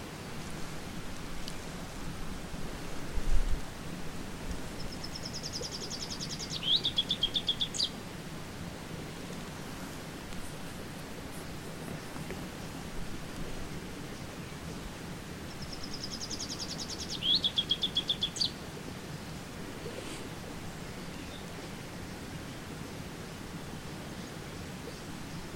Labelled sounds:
Common Chaffinch (Fringilla coelebs)
- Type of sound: subsong